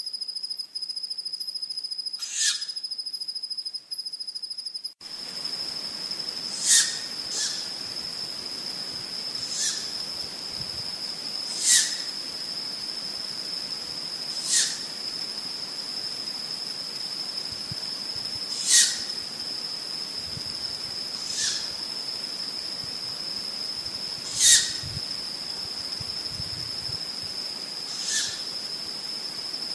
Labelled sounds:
Omani Owl (Strix butleri)
- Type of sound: call